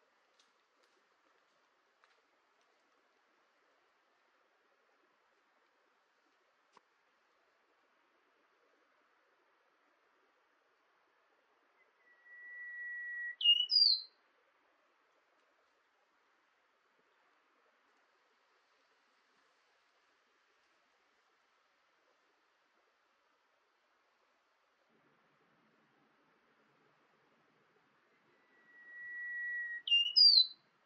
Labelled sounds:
Brown-flanked Bush Warbler (Horornis fortipes)
- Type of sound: song